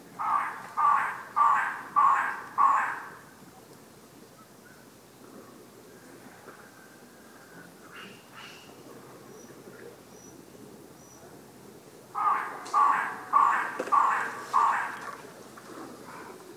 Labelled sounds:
Elegant Trogon (Trogon elegans)
- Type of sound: call
- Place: Copán Ruinas, Departamento de Copán, Honduras
- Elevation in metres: 600
- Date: 2016-12-16 12:00